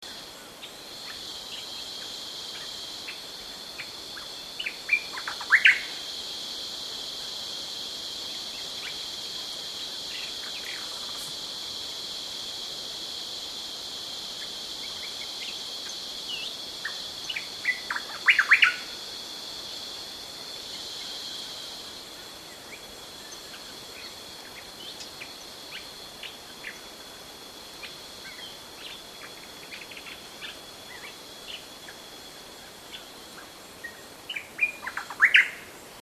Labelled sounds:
Eastern Nicator (Nicator gularis)
- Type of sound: song
- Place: Chongwe/Zambezi confluence, Lower Zambezi National Park, Zambia
- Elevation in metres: 368
- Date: 2011-12-29